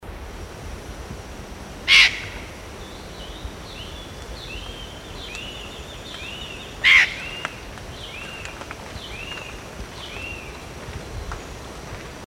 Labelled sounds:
Eclectus Parrot (Eclectus roratus)
- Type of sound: call, calls, pb
- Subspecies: solomonensis
- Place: Solomon Islands mid Baranaigasi Ridge, Makira, Solomon Islands
- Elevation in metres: 550
- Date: 2006-12-05 08:15